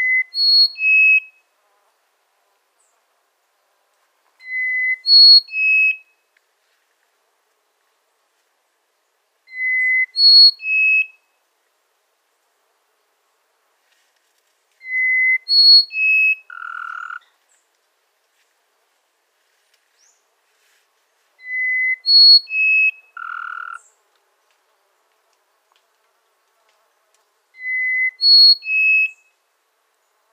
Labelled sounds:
Chestnut-breasted Wren (Cyphorhinus thoracicus)
- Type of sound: song